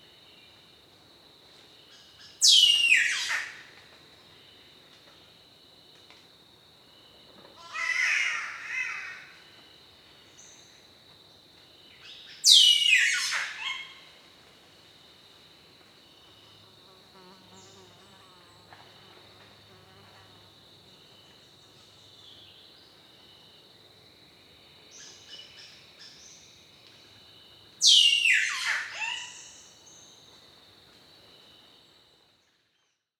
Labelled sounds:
Spotted Catbird (Ailuroedus maculosus)